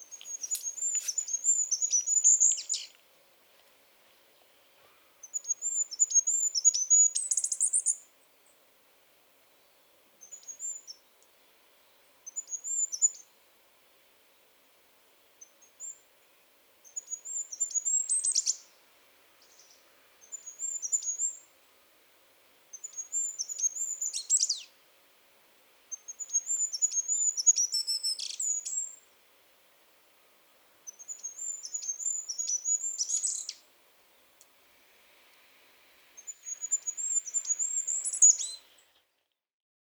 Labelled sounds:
Goldcrest (Regulus regulus)
- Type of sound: song